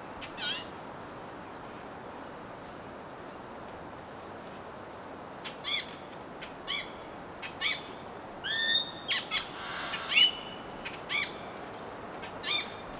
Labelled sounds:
Austral Blackbird (Curaeus curaeus)
- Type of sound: call